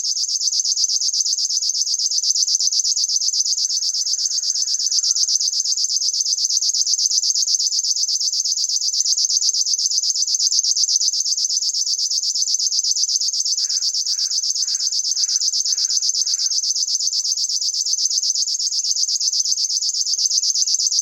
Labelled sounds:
River Warbler (Locustella fluviatilis)
- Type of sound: song